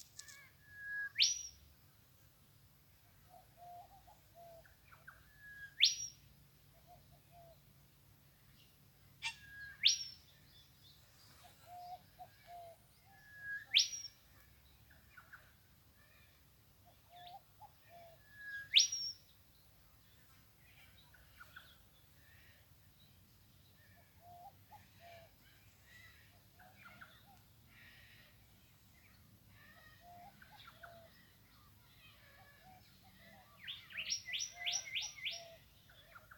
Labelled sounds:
Rufous Whistler (Pachycephala rufiventris)
- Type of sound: song